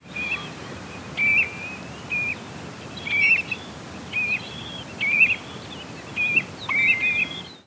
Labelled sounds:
Common Ringed Plover (Charadrius hiaticula)
- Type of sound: flight call
- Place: Salinas da Ribeira do Almargem, Tavira, Faro, Portugal
- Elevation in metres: 0
- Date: 2022-03-26 18:13